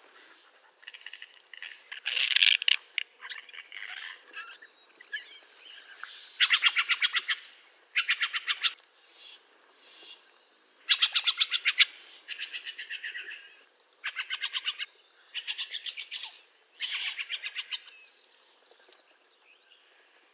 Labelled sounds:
Steller's Jay (Cyanocitta stelleri)
- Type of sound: call